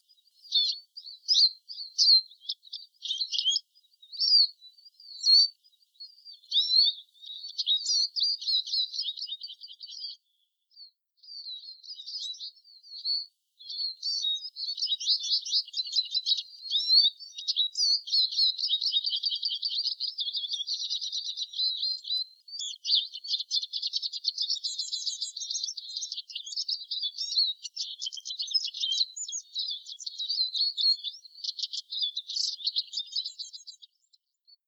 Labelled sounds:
Eurasian Siskin (Spinus spinus)